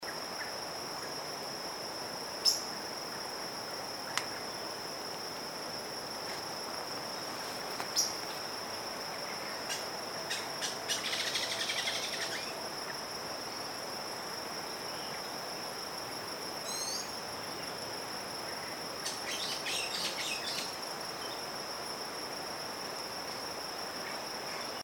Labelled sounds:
Magpie Tanager (Cissopis leverianus)
- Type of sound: call, song
- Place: Pava Negra Nature Reserve - Florencia, Caquetá., Colombia
- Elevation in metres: 1400
- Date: 2021-01-25 15:30